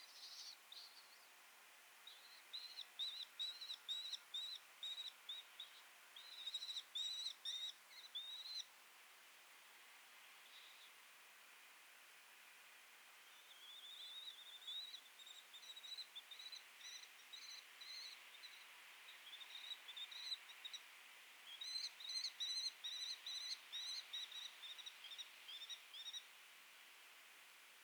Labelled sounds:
Common Kestrel (Falco tinnunculus)
- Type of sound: begging call